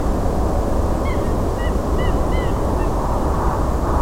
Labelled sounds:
Eurasian Coot (Fulica atra)
- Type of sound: flight call, nocturnal flight call
- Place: Great Britain (near Winchester), Hampshire, England, United Kingdom
- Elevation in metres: 40
- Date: 2020-03-04 02:35